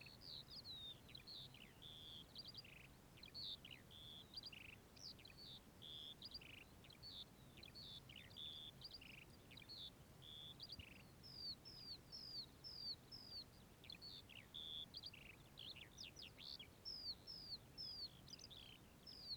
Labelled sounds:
Eurasian Skylark (Alauda arvensis)
- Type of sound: song